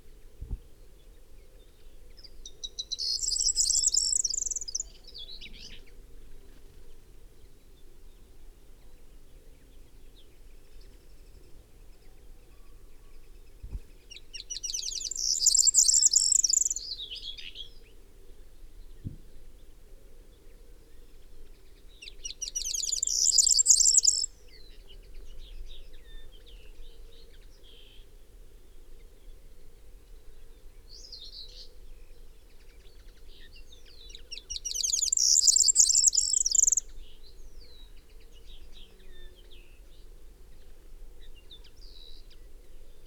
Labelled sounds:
Corn Bunting (Emberiza calandra)
- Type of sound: song